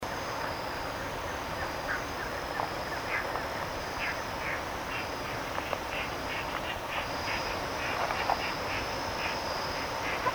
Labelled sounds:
Mato Grosso Antbird (Cercomacra melanaria)
- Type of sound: alarm call
- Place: Brazil Fazenda das Araras, Ruta Transpantaneira, Pocone, Mato Grosso, Brazil
- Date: 1992-02-18